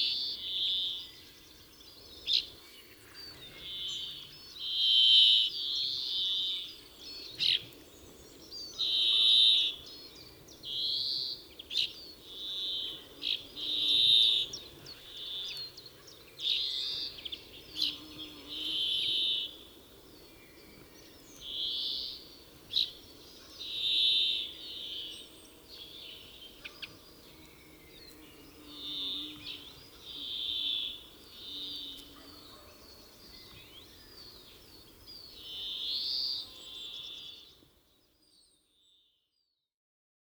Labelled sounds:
Brambling (Fringilla montifringilla)
- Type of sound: song